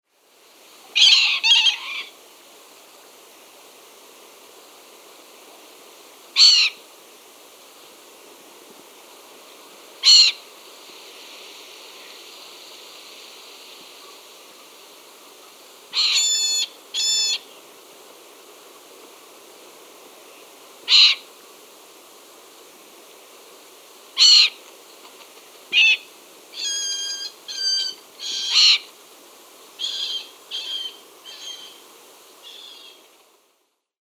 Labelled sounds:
Chimango Caracara (Milvago chimango)
- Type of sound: song
- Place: PN Lago Puelo, Chubut, Argentina
- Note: young From Bird Sounds of Southern South America by Lopez-Lanus (2008)